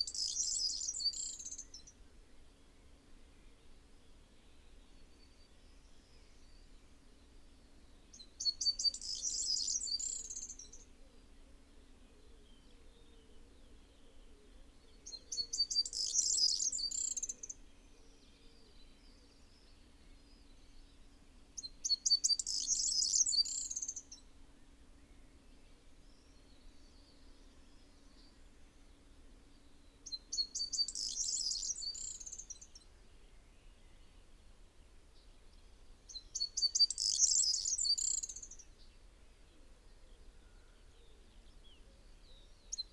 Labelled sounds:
Corn Bunting (Emberiza calandra)
- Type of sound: song